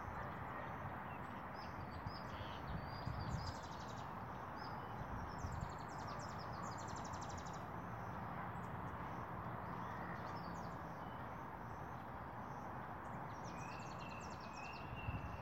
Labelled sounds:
Klaas's Cuckoo (Chrysococcyx klaas)
- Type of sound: call